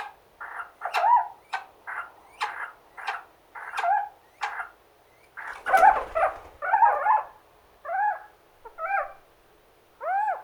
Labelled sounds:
Little Owl (Athene noctua)
- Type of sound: song